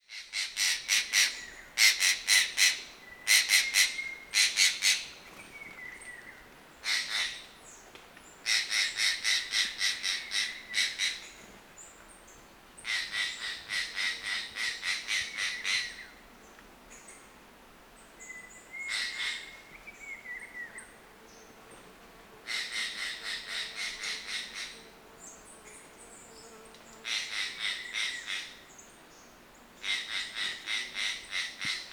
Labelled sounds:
Inca Jay (Cyanocorax yncas)
- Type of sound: call
- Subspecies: yncas
- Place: Cabañas San Isidro, Cosanga, Napo, Ecuador
- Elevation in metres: 2100
- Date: 2015-02-26 15:00